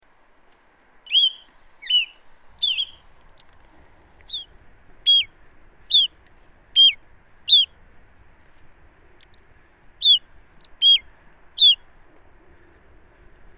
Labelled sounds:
Yellow-bridled Finch (Melanodera xanthogramma)
- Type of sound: call, song
- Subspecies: xanthogramma
- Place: Garibaldi Pass, Tierra del Fuego, Argentina
- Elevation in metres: 640
- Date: 2011-11-01 13:20